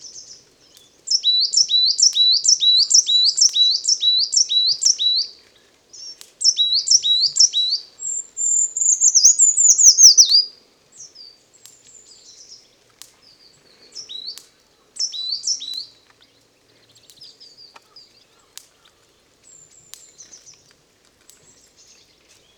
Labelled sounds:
Eurasian Treecreeper (Certhia familiaris)
- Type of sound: song